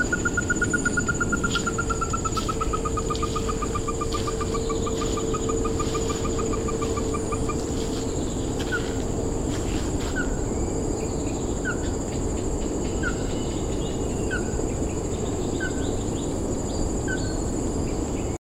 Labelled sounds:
Ruddy-breasted Crake (Zapornia fusca)
- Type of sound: call